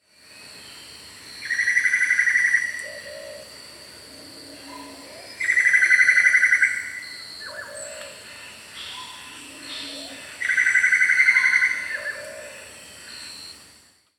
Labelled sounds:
Ashy Woodpecker (Mulleripicus fulvus)
- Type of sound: call
- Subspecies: fulvus
- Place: Sulawesi: Tangkoko lowlands, Indonesia
- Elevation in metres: 30
- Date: 2018-05-04 08:30